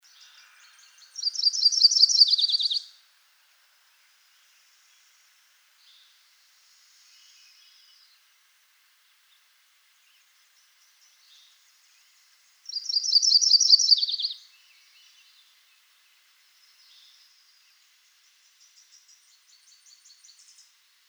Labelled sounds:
Myrtle Warbler (Setophaga coronata)
- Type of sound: song
- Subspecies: hooveri
- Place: Parker Lake, near Fort Nelson, British Columbia, Canada
- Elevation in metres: 400
- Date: 2014-06-17 06:30
- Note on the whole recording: singing first 2/3 while foraging in aspens, then from the top of a spruce